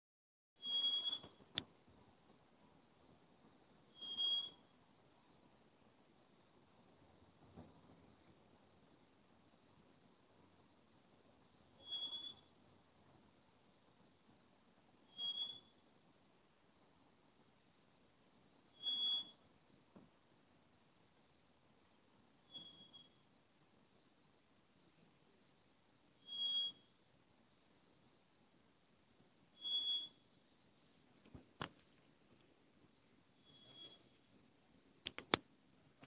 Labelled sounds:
White's Thrush (Zoothera aurea)
- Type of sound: song
- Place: Seodaemun-gu Mt. Ansan, Seoul, South Korea
- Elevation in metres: 260
- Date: 2016-04-23 06:30